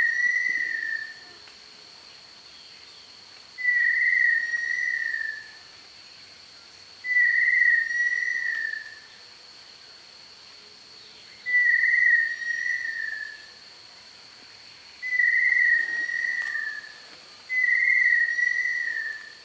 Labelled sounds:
Little Tinamou (Crypturellus soui)
- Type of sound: song